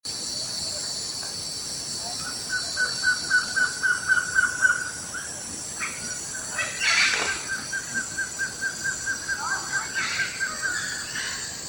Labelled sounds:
Gartered Trogon (Trogon caligatus)
- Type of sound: song
- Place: Pipeline Road, Soberania National Park, Panama
- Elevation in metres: 70
- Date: 2020-06-02 07:22